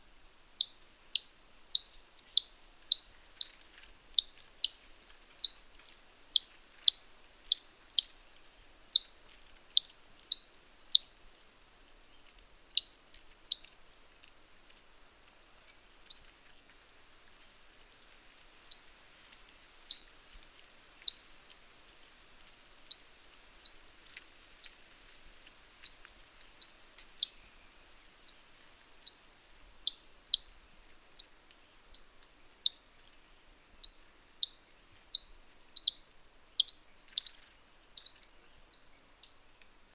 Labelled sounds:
White-throated Treerunner (Pygarrhichas albogularis)
- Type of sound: call